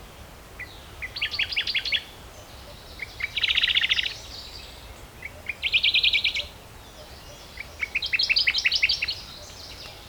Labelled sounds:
Radde's Warbler (Phylloscopus schwarzi)
- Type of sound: song